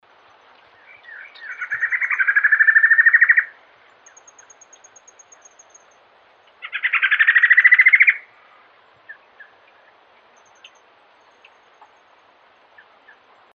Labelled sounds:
Pectoral Antwren (Herpsilochmus pectoralis)
- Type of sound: song
- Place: Jeremoabo, Bahia, Brazil
- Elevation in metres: 280
- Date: 2011-08-01